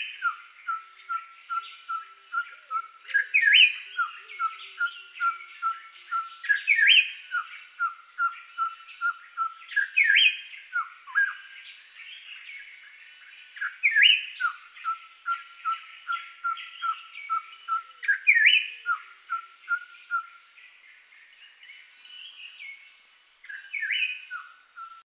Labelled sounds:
Abyssinian Ground Thrush (Geokichla piaggiae)
- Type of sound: song